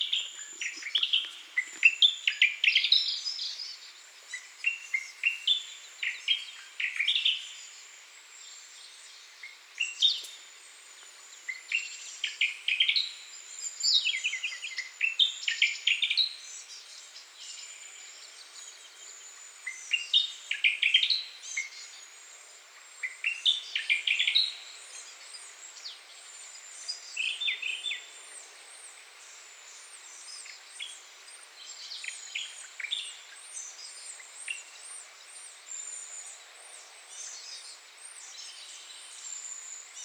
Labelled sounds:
Gray's Grasshopper Warbler (Helopsaltes fasciolatus)
- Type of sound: song
- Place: Bol'shaya Rechka, Irkutsky District, Irkutskaya oblast', Russian Federation
- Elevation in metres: 460
- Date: 2019-06-18 11:00